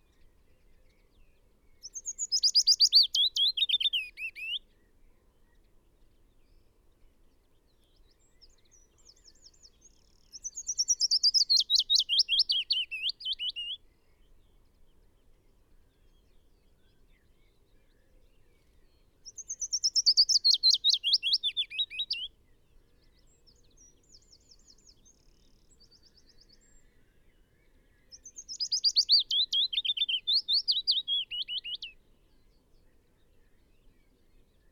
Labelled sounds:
Willow Warbler (Phylloscopus trochilus)
- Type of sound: song